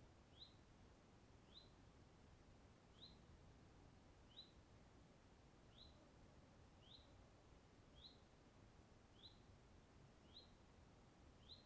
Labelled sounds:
Common Chiffchaff (Phylloscopus collybita)